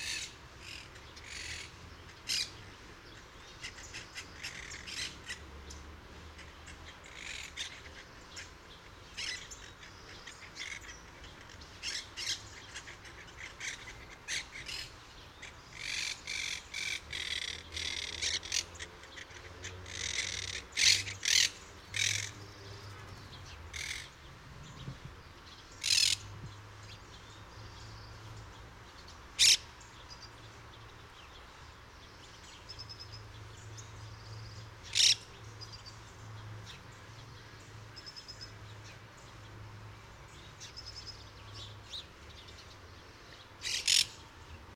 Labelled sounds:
Monk Parakeet (Myiopsitta monachus)
- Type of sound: call